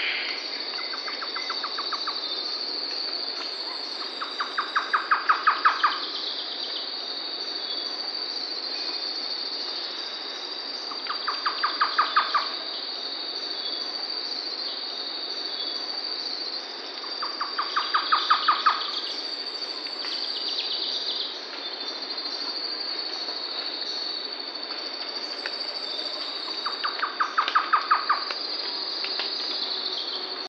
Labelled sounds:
Orange-breasted Trogon (Harpactes oreskios)
- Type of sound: song